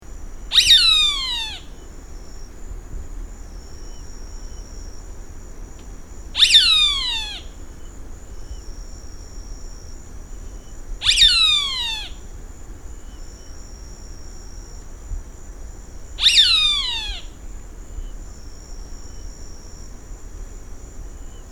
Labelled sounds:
Roadside Hawk (Rupornis magnirostris)
- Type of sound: song
- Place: Am Mexico Parque Yaguarundi
- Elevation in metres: 30
- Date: 2012-01-08 10:00